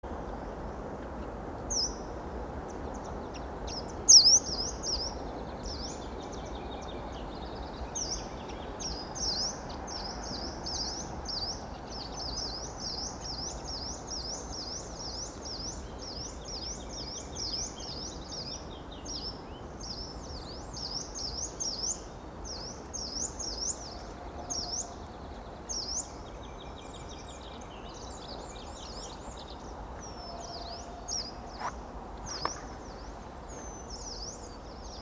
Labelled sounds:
Yellow-browed Warbler (Phylloscopus inornatus)
- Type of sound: call, song
- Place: Noyabrsk, Gorod Noyabr'sk, Yamalo-Nenetskiy, Russian Federation
- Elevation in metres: 100
- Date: 2018-06-07 06:30